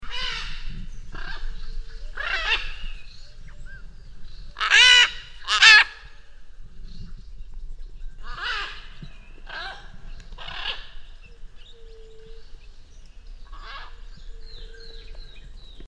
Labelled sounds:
Military Macaw (Ara militaris)
- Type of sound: flight call
- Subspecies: mexicanus
- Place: Copala, Concordia, Sinaloa, Mexico
- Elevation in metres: 500
- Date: 2019-04-20 07:37
- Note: two in flight; over-recorded in the middle; or A. m. sheffleri